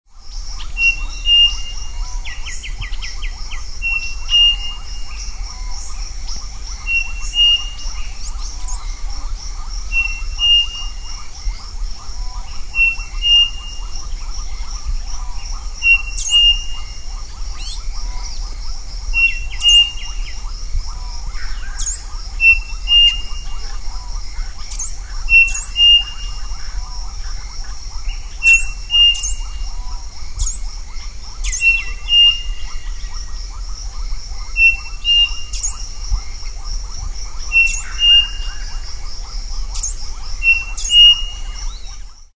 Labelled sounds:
Striped Cuckoo (Tapera naevia)
- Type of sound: song
- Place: Puerto Maldonado, Tambopata, Madre de Dios, Peru
- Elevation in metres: 200
- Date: 2010-11-06 17:00
- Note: After playback, singing from expose branch in treetop. Thraupis in BG probably Palm Tanager